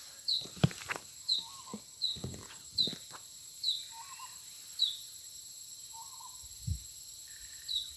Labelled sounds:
Black-tailed Treecreeper (Climacteris melanurus)
- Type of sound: call
- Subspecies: melanurus
- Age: adult
- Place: Arnhem Highway, Katherine Municipality, Northern Territory, Australia
- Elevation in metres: 180
- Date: 2024-03-31 07:49